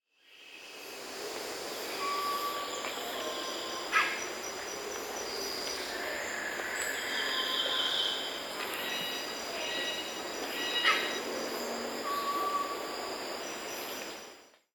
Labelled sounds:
White-streaked Friarbird (Melitograis gilolensis)
- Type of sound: call
- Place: Weda, Central Halmahera, North Maluku, Indonesia
- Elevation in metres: 80
- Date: 2019-09-01 08:00
- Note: Two 'chup' calls